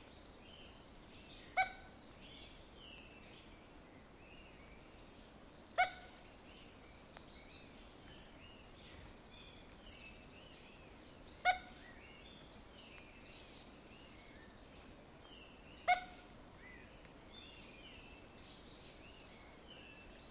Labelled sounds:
Chestnut-throated Huet-huet (Pteroptochos castaneus)
- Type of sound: call